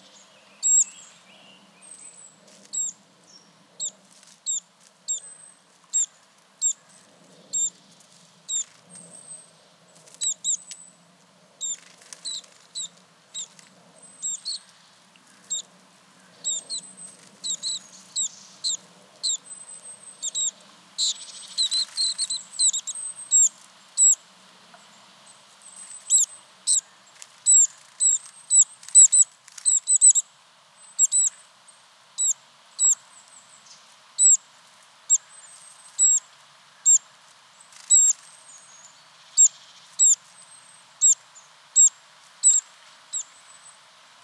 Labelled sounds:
European Crested Tit (Lophophanes cristatus)
- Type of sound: begging call